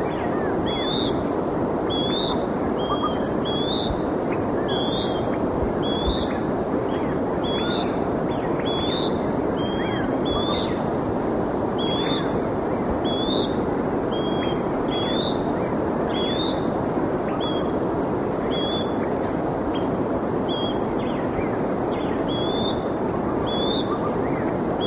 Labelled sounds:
Western Wood Pewee (Contopus sordidulus)
- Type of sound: Agitated calls